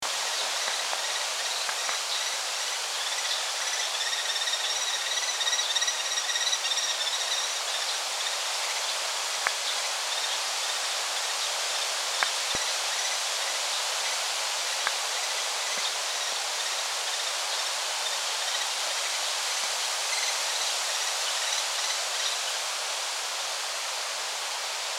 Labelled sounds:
Amur Falcon (Falco amurensis)
- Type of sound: flight call
- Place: Xianghai Nature Reserve area, Baicheng Shi, Jilin Sheng, China
- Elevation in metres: 170
- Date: 2016-05-24 18:00